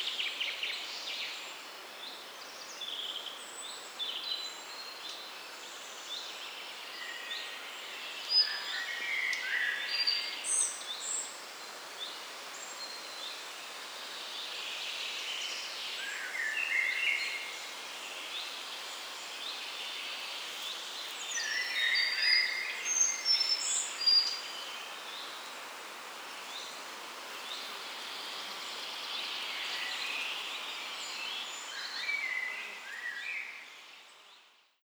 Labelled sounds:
Collared Flycatcher (Ficedula albicollis)
- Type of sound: song